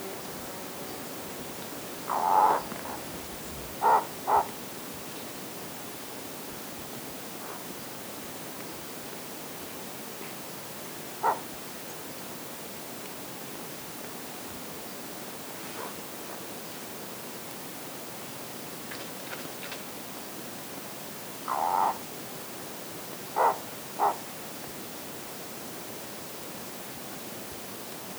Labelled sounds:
Wagler's Toucanet (Aulacorhynchus wagleri)
- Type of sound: call